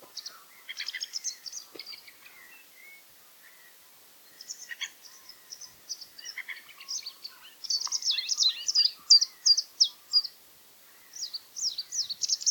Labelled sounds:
White Wagtail (Motacilla alba)
- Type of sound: song
- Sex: male
- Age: adult
- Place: Fjerritslev, Jammerbugt Municipality, North Denmark Region, Denmark
- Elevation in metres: 0
- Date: 2021-04-20 12:59
- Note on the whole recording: Bird singing from the ground whilst foraging. High-pass filter and light noise reduction